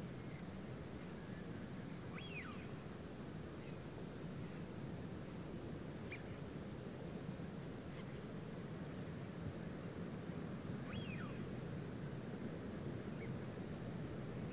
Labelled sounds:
Redwing (Turdus iliacus)
- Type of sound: nocturnal flight call